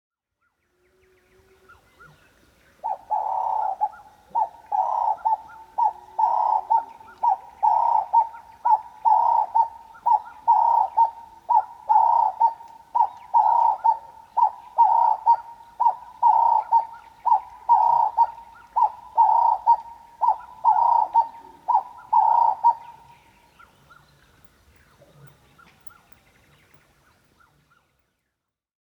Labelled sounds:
Ring-necked Dove (Streptopelia capicola)
- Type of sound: song
- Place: Northern Tuli Game Reserve, Botswana
- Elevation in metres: 550
- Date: 2023-09-10 06:00